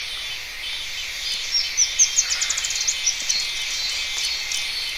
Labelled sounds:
Ash-winged Antwren (Euchrepomis spodioptila)
- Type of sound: song
- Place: Lower Rio Caura area, Bolivar, Venezuela
- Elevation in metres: 50
- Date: 1997-03-25 09:30
- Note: ID certainty 90%. (Archiv. tape 57 side B track 27 seq. B)